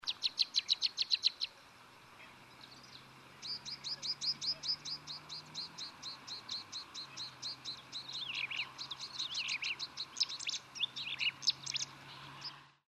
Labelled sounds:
Long-tailed Widowbird (Euplectes progne)
- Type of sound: call
- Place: Wakkerstroom area, Kwazulu-Natal, South Africa
- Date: 2014-11-06 11:00
- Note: Possibly only the first part is of this species